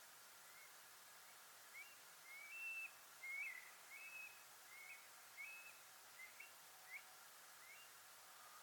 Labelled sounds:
Eurasian Stone-curlew (Burhinus oedicnemus)
- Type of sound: nocturnal flight call
- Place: Joué-l'Abbé, Sarthe, Pays de la Loire, France
- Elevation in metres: 70
- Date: 2021-03-08 02:00